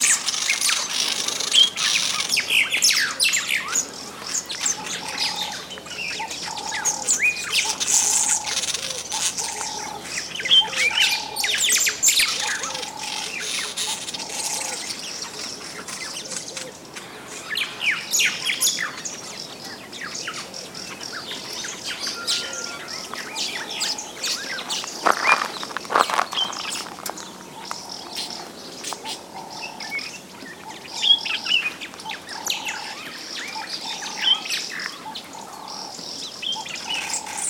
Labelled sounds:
White-browed Sparrow-Weaver (Plocepasser mahali)
- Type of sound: call
- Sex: male
- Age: adult
- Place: De Dam, De Brug area, Bloemfontein, Free State, South Africa
- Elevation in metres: 1300
- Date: 2021-09-11 07:00